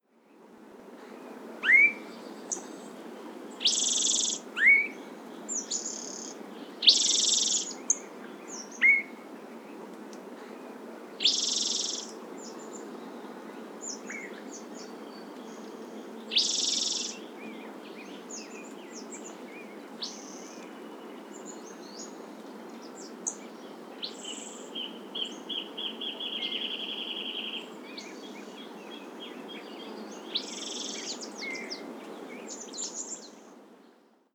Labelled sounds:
Swainson's Thrush (Catharus ustulatus)
- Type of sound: call
- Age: adult
- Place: Los Osos, Montana de Oro State Park, Coon Creek Trail, California, United States
- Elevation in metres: 50
- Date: 2020-05-21 9:32